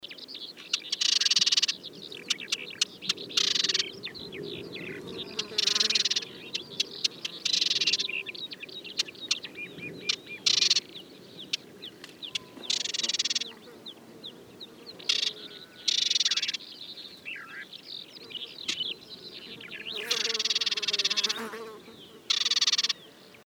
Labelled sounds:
Lesser Whitethroat (Curruca curruca)
- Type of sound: call, excitement call (tshekk + rattle)
- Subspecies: halimodendri
- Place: Komsomolskoe/Kazakhstan, Kazakhstan
- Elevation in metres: 226
- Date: 2011-04-11 18:39